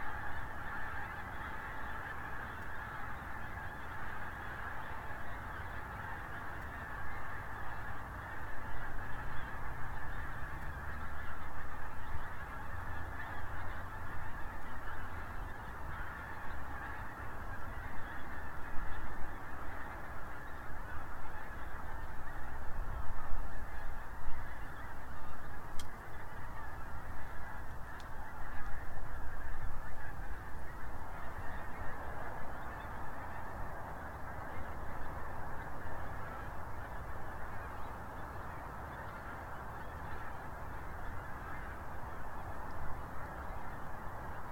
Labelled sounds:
Pink-footed Goose (Anser brachyrhynchus)
- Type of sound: flight call